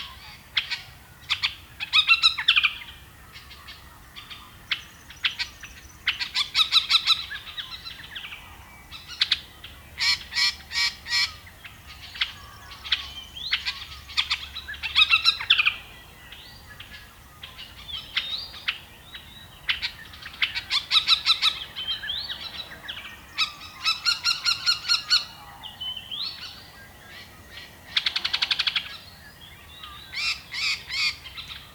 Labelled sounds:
Purple-gaped Honeyeater (Lichenostomus cratitius)